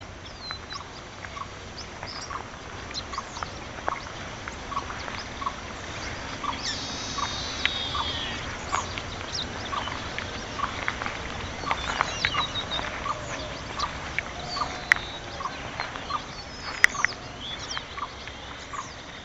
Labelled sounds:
Limpkin (Aramus guarauna)
- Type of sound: alarm squawks
- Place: Bachaquero, Venezuela
- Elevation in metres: 10
- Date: 2011-03-16